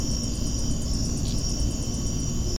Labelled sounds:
Dickcissel (Spiza americana)
- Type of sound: flight call, nocturnal flight call
- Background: Greater Anglewing (false-katydid)
- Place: Dover, Kent County, Delaware, United States
- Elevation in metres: 10
- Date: 2016-08-26 22:30